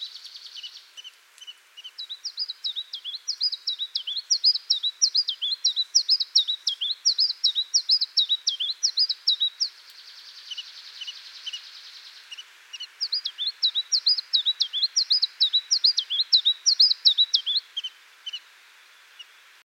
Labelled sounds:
Common Chiffchaff (Phylloscopus collybita)
- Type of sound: song